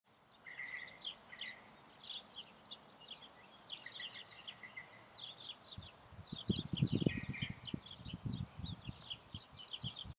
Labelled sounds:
European Green Woodpecker (Picus viridis)
- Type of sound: song
- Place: Riazzino, Locarno, Ticino, Switzerland
- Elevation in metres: 200
- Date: 2017-06-19 09:00